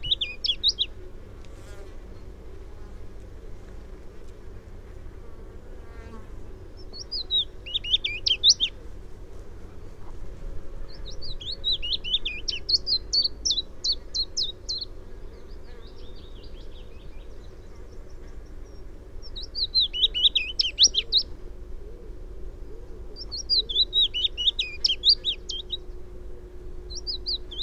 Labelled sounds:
Willow Warbler (Phylloscopus trochilus)